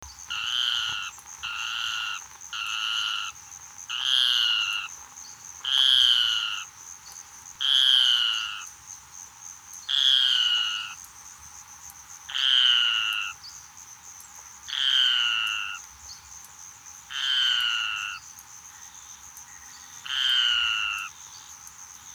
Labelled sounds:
Ocellated Crake (Micropygia schomburgkii)
- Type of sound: call
- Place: Darcinópolis, Darcinópolis, Tocantins, Brazil
- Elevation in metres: 300
- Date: 2019-02-19 05:30
- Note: FCF 2648